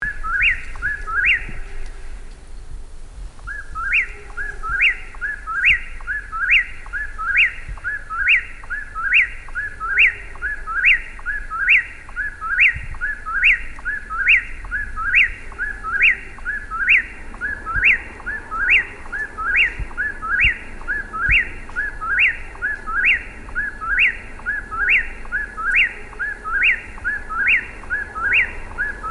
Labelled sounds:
Eastern Whip-poor-will (Antrostomus vociferus)
- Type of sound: song
- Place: Aptos, Santa Cruz, California, United States
- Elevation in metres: 140
- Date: 2013-05-27 21:00
- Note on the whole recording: Vagrant occurrence in California. Temperature about 15 degrees Celsius, wind = calm. Overcast. Singing from various perches on a wooded hillside adjacent to small open spaces. Vegetation in the area included redwood and oak woodland, as well as patches of coastal scrub